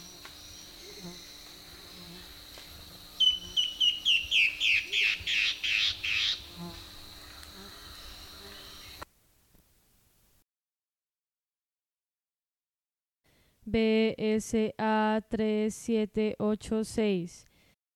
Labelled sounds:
Guianan Warbling Antbird (Hypocnemis cantator)